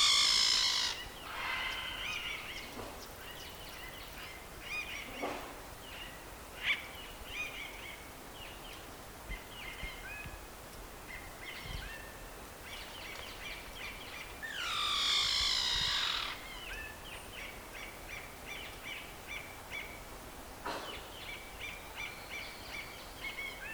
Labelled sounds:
Northern Mountain Cacique (Cacicus leucoramphus)